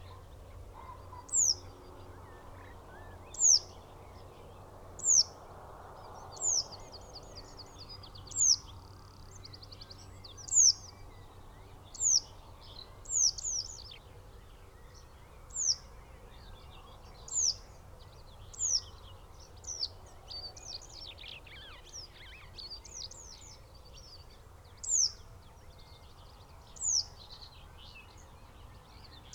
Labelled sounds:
Western Yellow Wagtail (Motacilla flava)
- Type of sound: call, song
- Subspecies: flavissima
- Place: Ryedale District, (near Helperthorpe), North Yorkshire, England, United Kingdom
- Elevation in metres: 80
- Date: 2019-05-10 06:35